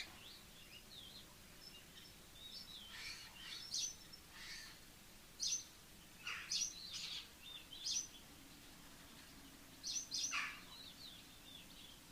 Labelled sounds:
Lesser Kestrel (Falco naumanni)